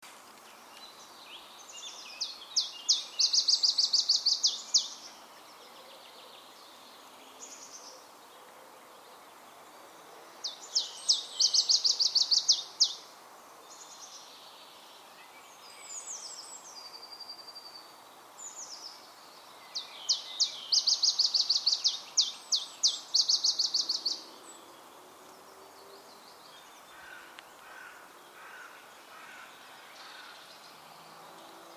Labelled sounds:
Iberian Chiffchaff (Phylloscopus ibericus)
- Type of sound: song
- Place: Brotorpskärret, Stockholm, Sweden
- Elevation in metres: 100
- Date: 2010-05-13 10:00